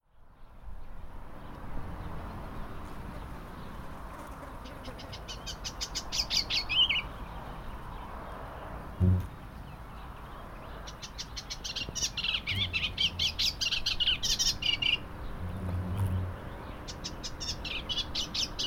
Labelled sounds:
Eastern Olivaceous Warbler (Iduna pallida)
- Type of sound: song
- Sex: male
- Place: Kuźnica, pucki, pomorskie, Poland
- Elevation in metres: 10
- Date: 2018-06-07 09:00
- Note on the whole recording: The 1st record for Poland